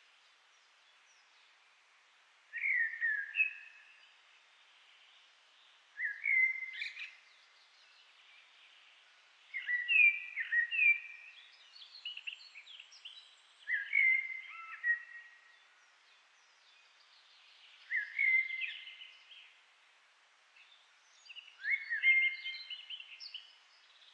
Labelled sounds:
Common Blackbird (Turdus merula)
- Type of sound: song